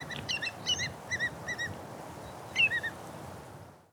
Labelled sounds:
Common Redshank (Tringa totanus)
- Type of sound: call, flight call
- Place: Salinas da Ribeira do Almargem, Tavira, Faro, Portugal
- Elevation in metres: 0
- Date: 2021-03-17 11:40